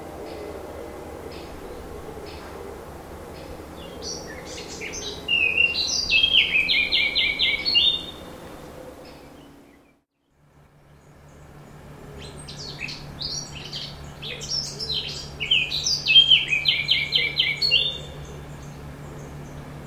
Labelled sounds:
Eurasian Blackcap (Sylvia atricapilla)
- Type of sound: song